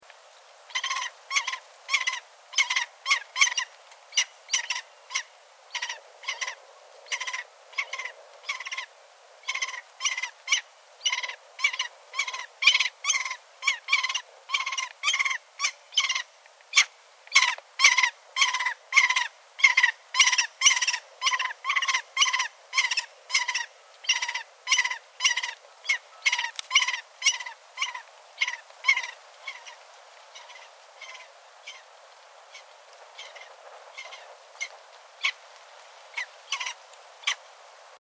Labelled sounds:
Lanner Falcon (Falco biarmicus)
- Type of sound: call
- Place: Gembe Hills, Kenya
- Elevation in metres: 1725
- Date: 2012-02-20 13:00